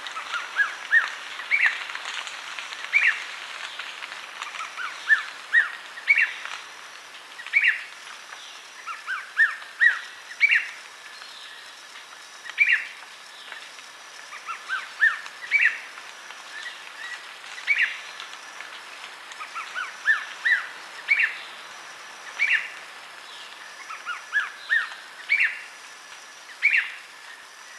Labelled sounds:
Greyish Mourner (Rhytipterna simplex)
- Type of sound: dawn song